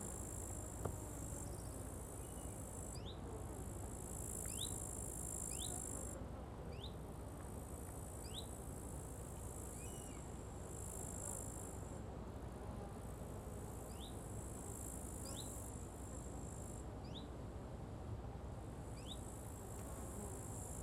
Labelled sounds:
Common Chiffchaff (Phylloscopus collybita)
- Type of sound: call
- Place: Stil's'ko, Mykolaivs'kyi district, Lviv Oblast, Ukraine
- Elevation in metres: 320
- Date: 2023-08-17 17:00